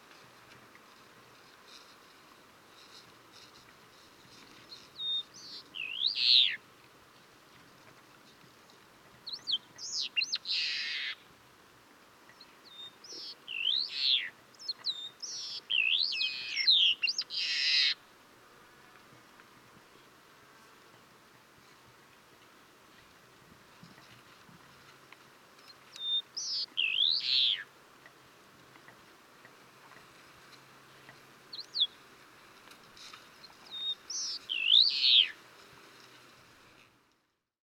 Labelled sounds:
Long-tailed Meadowlark (Leistes loyca)
- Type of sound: song